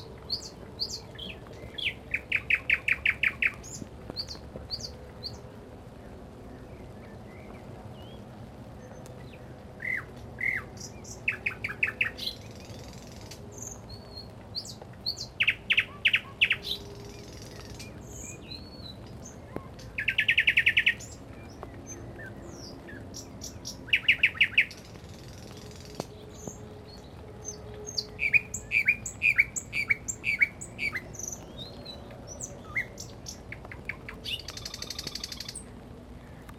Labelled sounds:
Thrush Nightingale (Luscinia luscinia)
- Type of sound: song